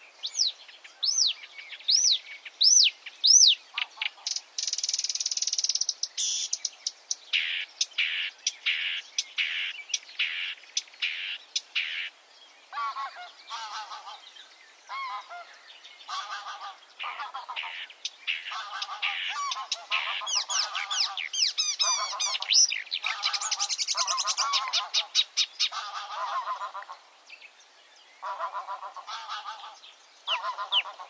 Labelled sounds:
Marsh Warbler (Acrocephalus palustris)
- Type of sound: song